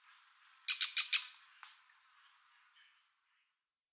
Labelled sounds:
Squirrel Cuckoo (Piaya cayana)
- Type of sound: flight call
- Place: Reserva Ecológica de Guapi Açu (REGUA), RJ, Brazil
- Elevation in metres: 30
- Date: 2015-08-30 08:30